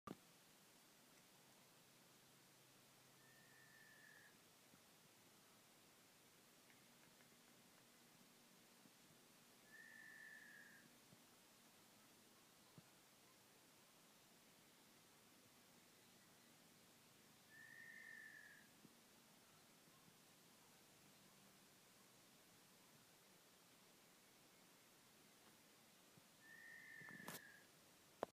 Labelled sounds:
Montezuma Quail (Cyrtonyx montezumae)
- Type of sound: call
- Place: Lutz Canyon, Cochise County, Arizona, United States
- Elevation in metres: 1700
- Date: 2016-02-09 09:00